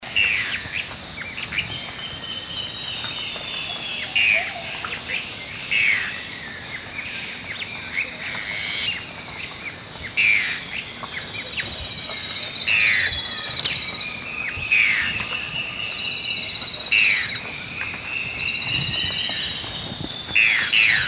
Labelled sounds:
Dusky-throated Antshrike (Thamnomanes ardesiacus)
- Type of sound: call
- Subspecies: ardesiacus
- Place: Pastaza: Churunalpi, 5 km N Canelos, Ecuador
- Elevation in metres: 600
- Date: 1996-09-13